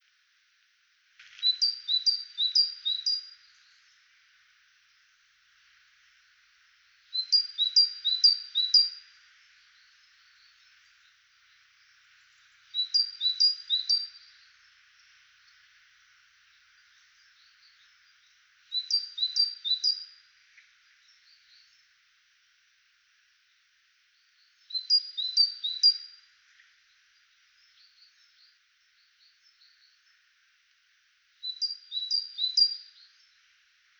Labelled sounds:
Great Tit (Parus major)
- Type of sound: call, song
- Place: Westbroek, De Bilt, Utrecht, Netherlands
- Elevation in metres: 0
- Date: 2015-01-19 14:00